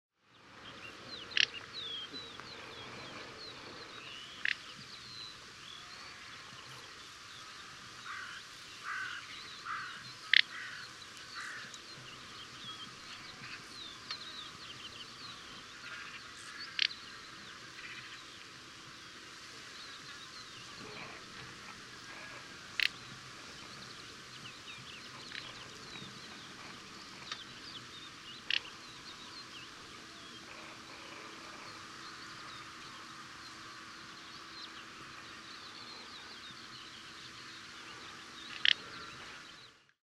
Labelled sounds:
Little Bustard (Tetrax tetrax)
- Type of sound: song
- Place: Limouse / RN Coussouls de Crau, France
- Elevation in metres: 20
- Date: 2011-05-14